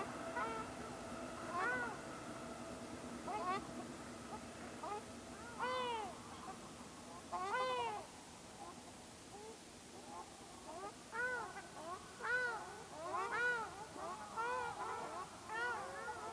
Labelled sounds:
Ruddy Shelduck (Tadorna ferruginea)
- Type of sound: call